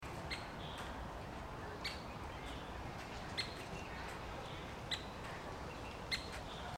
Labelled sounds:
Great Spotted Woodpecker (Dendrocopos major)
- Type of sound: call
- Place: Olympic Forest Park, Beijing, China
- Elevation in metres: 40
- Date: 2021-10-28 09:30